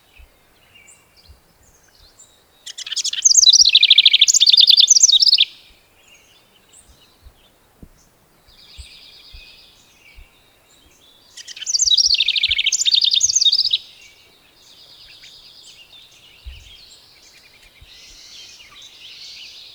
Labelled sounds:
House Wren (Troglodytes aedon)
- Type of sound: song
- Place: Twin Springs Forest Camp, Lake County, Oregon, United States
- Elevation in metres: 2000
- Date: 2019-05-29 06:00
- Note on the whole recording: Bird perched in low brushy trees near a wetland